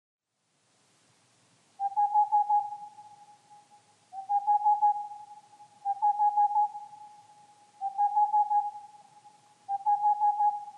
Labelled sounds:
Boreal Owl (Aegolius funereus)
- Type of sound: song
- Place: Hyttan, Skyttorp-Knypplan, Uppland, Sweden
- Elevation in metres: 40
- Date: 2013-03-26 19:30